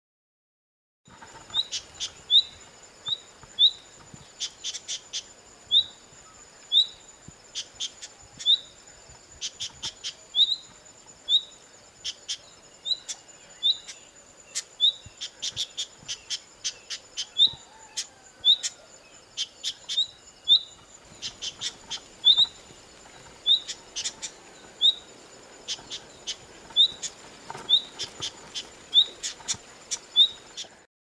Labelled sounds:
Familiar Chat (Oenanthe familiaris)
- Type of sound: call
- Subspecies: falkensteini
- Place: Gwassi Foothills (eastern foothills 2), Kenya
- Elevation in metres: 1600
- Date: 2017-11-26 09:30